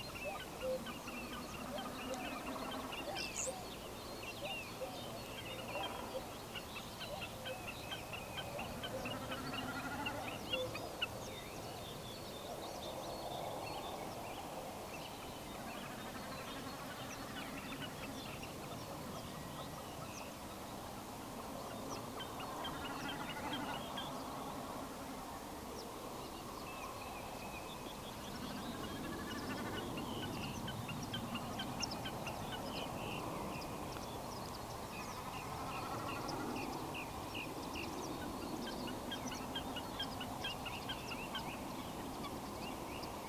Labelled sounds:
Common Snipe (Gallinago gallinago)